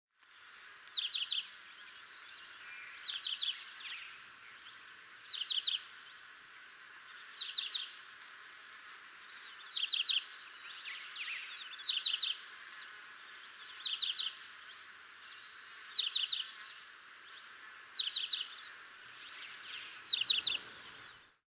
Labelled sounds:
Many-colored Chaco Finch (Saltatricula multicolor)
- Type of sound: song
- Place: San Jose de las Salinas, Córdoba, Argentina
- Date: 2013-10-25 09:00